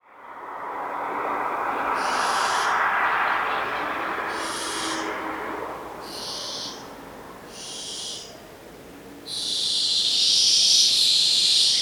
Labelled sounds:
Western Barn Owl (Tyto alba)
- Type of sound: begging call, call
- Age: adult, juvenile
- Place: Luz de Tavira (near Luz (Luz de Tavira)), Tavira, Faro, Portugal
- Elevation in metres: 40
- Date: 2023-02-28 05:17